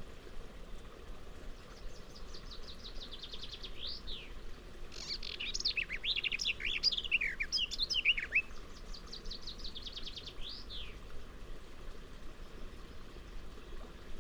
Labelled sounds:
Garden Warbler (Sylvia borin)
- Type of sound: song